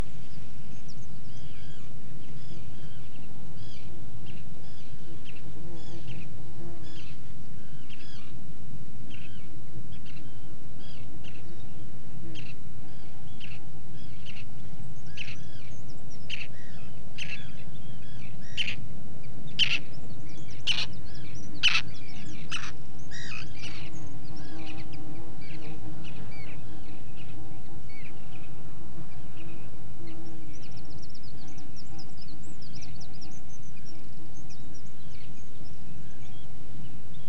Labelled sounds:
Roseate Tern (Sterna dougallii)
- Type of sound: flight call
- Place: Carne, Wexford, County Wexford, Ireland
- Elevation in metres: 0
- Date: 2022-07-18 07:00